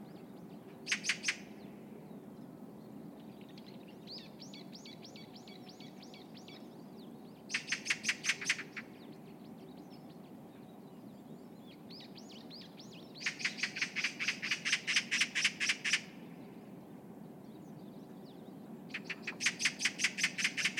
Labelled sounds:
Oriental Magpie (Pica serica)
- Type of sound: call
- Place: Chilgok-gun, Gyeongsangbuk-do, South Korea
- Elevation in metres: 130
- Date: 2017-04-05 08:00